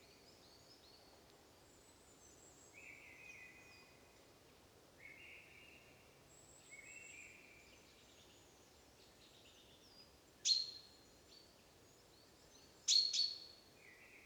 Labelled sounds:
Common Chaffinch (Fringilla coelebs)
- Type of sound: call